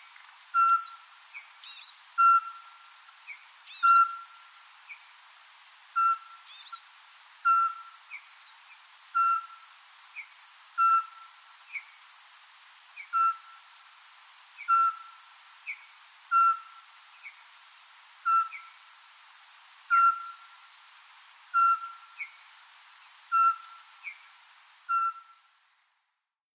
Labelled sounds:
Eurasian Pygmy Owl (Glaucidium passerinum)
- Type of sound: song